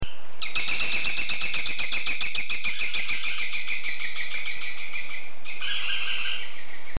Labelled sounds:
Blue-bellied Parrot (Triclaria malachitacea)
- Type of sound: flight call
- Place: Reserva Ecológica de Guapiaçu, RJ, Brazil
- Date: 2006-07-03 10:35